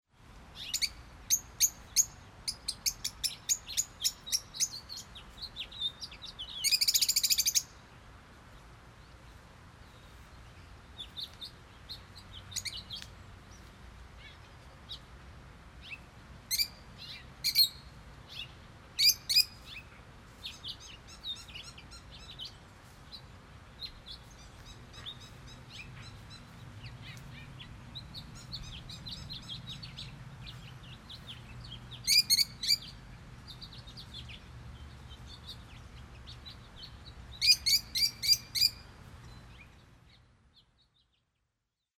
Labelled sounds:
Rosy-faced Lovebird (Agapornis roseicollis)
- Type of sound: call
- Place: Himmel Park, Tucson, Pima County, Arizona, United States
- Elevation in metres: 750
- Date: 2018-09-02 10:30
- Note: Calls from a single lovebird perched in African Sumac in an urban park. Recorded with iPhone 8